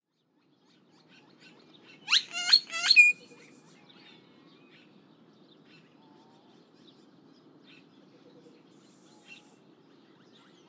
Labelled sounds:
Great-tailed Grackle (Quiscalus mexicanus)
- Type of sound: song
- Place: Oceano Campground (near Oceano), San Luis Obispo County, California, United States
- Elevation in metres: 0
- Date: 2021-06-13 6:22
- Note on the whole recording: Whistle at 2:44.5 , call at 4:16.5 , in flight at 4:50.3 .(Sennheiser ME62 omni mic, 24 inch Roché parabola, Marantz PMD 661)